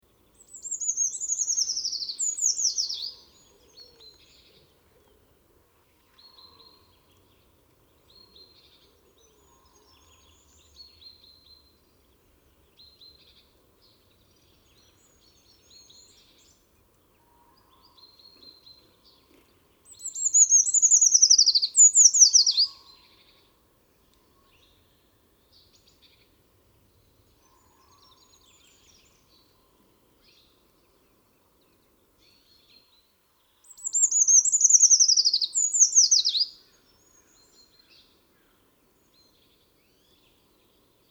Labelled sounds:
Eurasian Treecreeper (Certhia familiaris)
- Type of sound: song
- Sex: male
- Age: adult
- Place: Stange, Innlandet, Norway
- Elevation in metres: 150
- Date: 2021-03-28 10:54